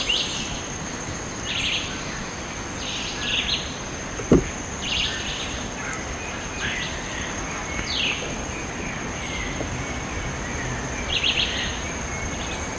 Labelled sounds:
Chivi Vireo (Vireo chivi)
- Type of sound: song